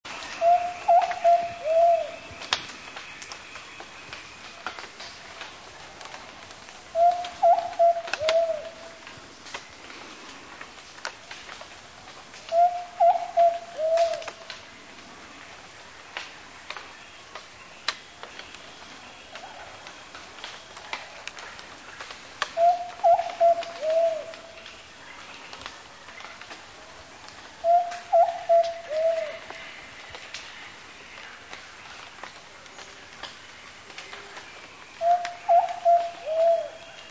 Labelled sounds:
Short-billed Pigeon (Patagioenas nigrirostris)
- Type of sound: song
- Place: Logger Trail, Chan Chich, Belize
- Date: 2000-03-24